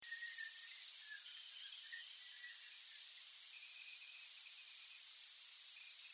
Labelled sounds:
African Dusky Flycatcher (Muscicapa adusta)
- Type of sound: call
- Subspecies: murina
- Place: Taita Hills, Chawia Forest, Kenya
- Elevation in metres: 1600
- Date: 2009-06-26